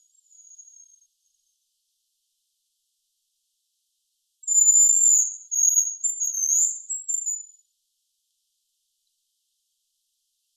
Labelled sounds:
Hazel Grouse (Tetrastes bonasia)
- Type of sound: song